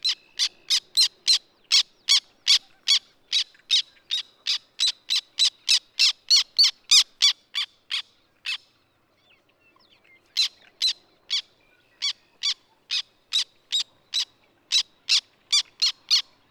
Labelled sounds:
Black Tern (Chlidonias niger)
- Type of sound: call